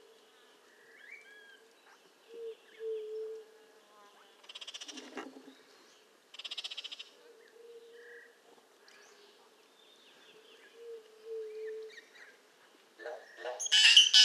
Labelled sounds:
Mexican Cacique (Cassiculus melanicterus)
- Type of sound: call